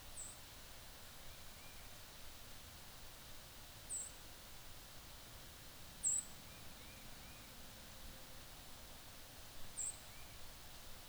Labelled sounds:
White-throated Sparrow (Zonotrichia albicollis)
- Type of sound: flight call